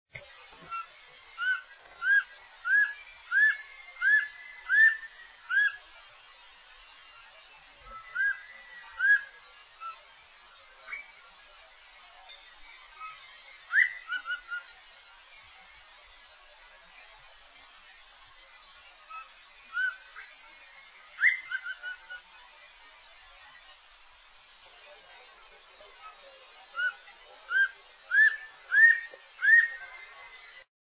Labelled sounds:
White-eyed Attila (Attila bolivianus)
- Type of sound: call, song
- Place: Camp Site Sepriato2, Cusco, coordinates-11.49, -72.47, Peru
- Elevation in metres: 400
- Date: 2007-07-29 08:00
- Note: Calls and songs of a pair around a hole in a low tree